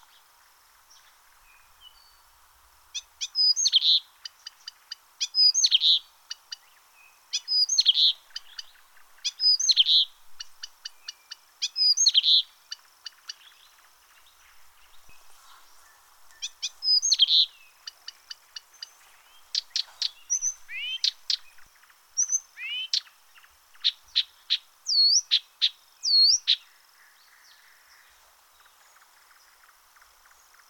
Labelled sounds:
Blyth's Reed Warbler (Acrocephalus dumetorum)